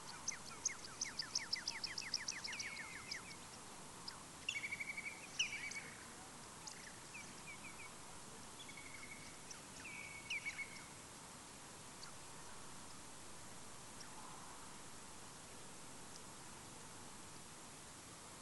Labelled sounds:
Common Shelduck (Tadorna tadorna)
- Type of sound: nocturnal flight call